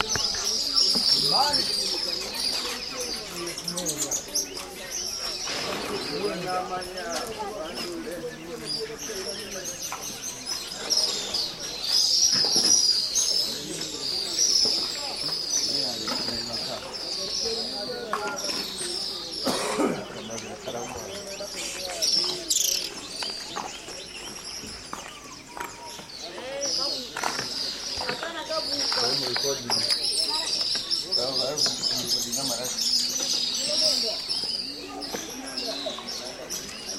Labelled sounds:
Little Swift (Apus affinis)
- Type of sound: call
- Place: Queen Elizabeth National Park, Bushenyi, Western Region, Uganda
- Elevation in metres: 950
- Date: 2013-02-24 09:00